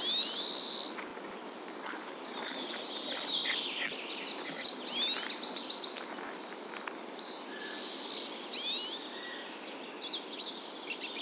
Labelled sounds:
Pine Siskin (Spinus pinus)